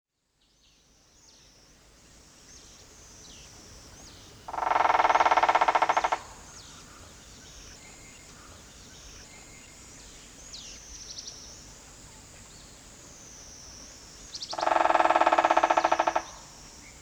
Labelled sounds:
Pale-headed Woodpecker (Gecinulus grantia)
- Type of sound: song
- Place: Cat Tien National Park, Cochinchina, Vietnam
- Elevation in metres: 370